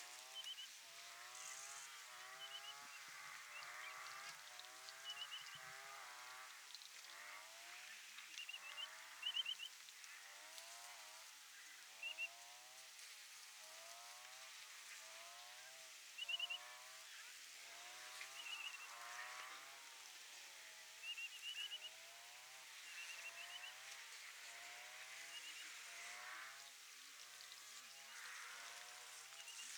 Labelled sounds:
Terek Sandpiper (Xenus cinereus)
- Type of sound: flight call
- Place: Tsagaan Burgaasanii Hüryee, Zereg, Khovd, Mongolia
- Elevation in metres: 1100
- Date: 2022-09-02 17:30